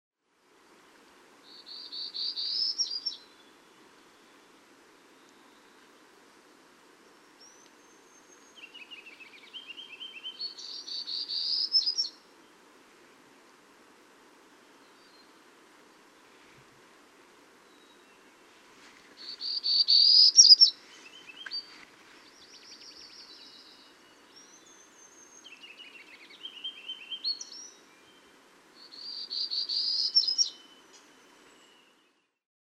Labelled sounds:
Townsend's Warbler (Setophaga townsendi)
- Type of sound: song
- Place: Exit Glacier road, Seward, Kenai Peninsula Borough, Alaska, United States
- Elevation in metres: 70
- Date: 2016-06-04 17:30